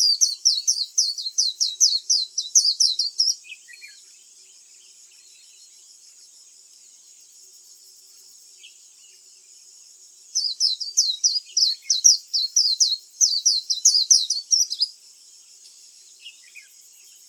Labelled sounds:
Swinhoe's White-eye (Zosterops simplex)
- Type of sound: song